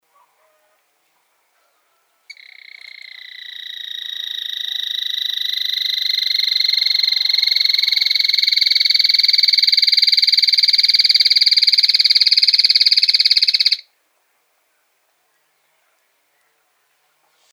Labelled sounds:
Trilling Tapaculo (Scytalopus parvirostris)
- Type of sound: song
- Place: San Lorenzo, Amazonas, Peru
- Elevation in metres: 2800
- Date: 2013-07-03 10:30
- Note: Response to playback from an unseen bird near ground in dense Chusquea bamboo with no overstory. Playback was from a bird from Huicsacunga, Amazonas